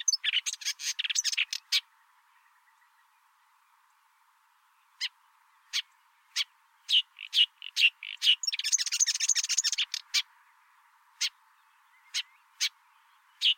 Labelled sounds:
Marsh Warbler (Acrocephalus palustris)
- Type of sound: song